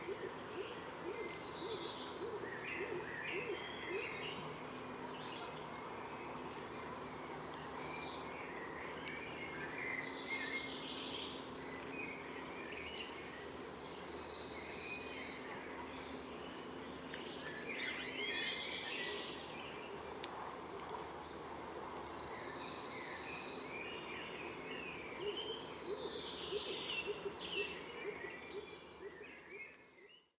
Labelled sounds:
Spotted Flycatcher (Muscicapa striata)
- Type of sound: song